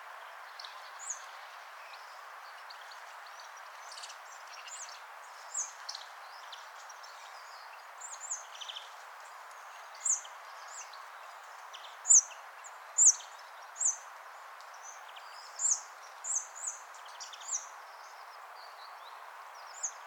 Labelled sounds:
Hawfinch (Coccothraustes coccothraustes)